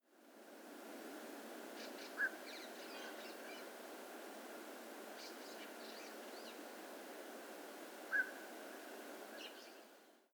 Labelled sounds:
Black-crowned Night Heron (Nycticorax nycticorax)
- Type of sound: flight call, nocturnal flight call
- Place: Tychy Hetmańska (near Tychy), Tychy, śląskie, Poland
- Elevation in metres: 260
- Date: 2020-05-29 02:32